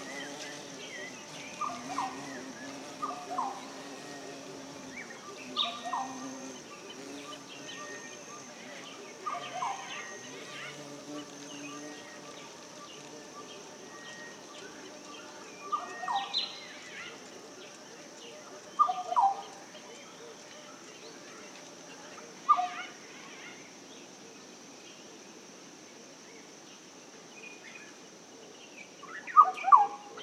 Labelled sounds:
Black-headed Oriole (Oriolus larvatus)
- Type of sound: song